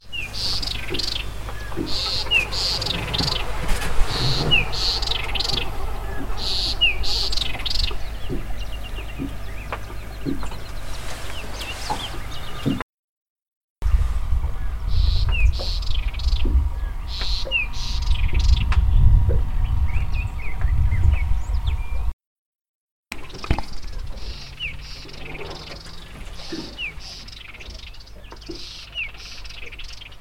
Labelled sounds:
Apolinar's Wren (Cistothorus apolinari)
- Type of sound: song
- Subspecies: apolinari
- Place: Vereda La Puerta, Tota, Lago de Tota (5.506, -72.963) - Tota, Boyaca, Colombia
- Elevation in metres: 3015
- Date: 2020-03-14 08:30